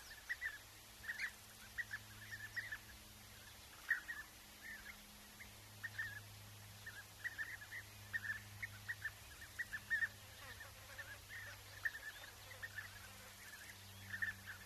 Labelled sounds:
European Bee-eater (Merops apiaster)